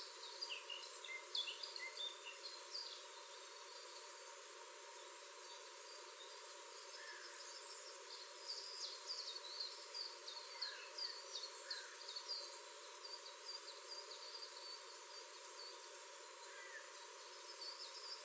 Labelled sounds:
Eurasian Blackcap (Sylvia atricapilla)
- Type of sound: song